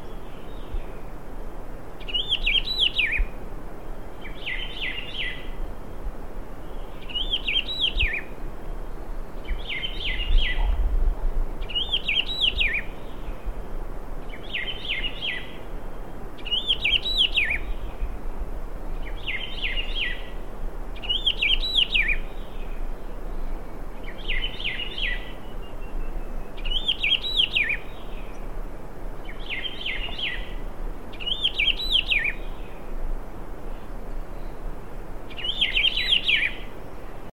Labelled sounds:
Rufous-browed Peppershrike (Cyclarhis gujanensis)
- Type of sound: song